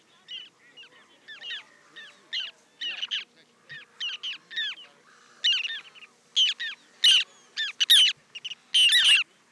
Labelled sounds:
Ruddy Turnstone (Arenaria interpres)
- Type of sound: flight call
- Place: Durgun, Khovd, Mongolia
- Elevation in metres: 1200
- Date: 2022-09-03 09:00